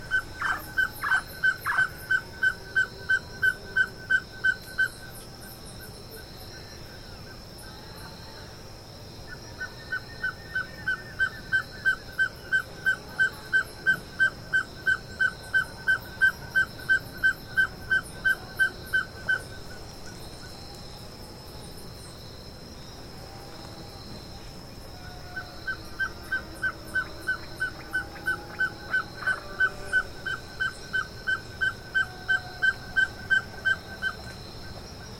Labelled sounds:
Ferruginous Pygmy Owl (Glaucidium brasilianum)
- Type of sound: call, song
- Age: adult
- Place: Fazenda San Francisco, Miranda, Mato Grosso do Sul, Brazil
- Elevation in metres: 110
- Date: 2015-06-15 17:40
- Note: No modification. Two owls were calling late afternoon in a copse next to Fazenda Sao Francisco, the "tyurr" calls also belong to this species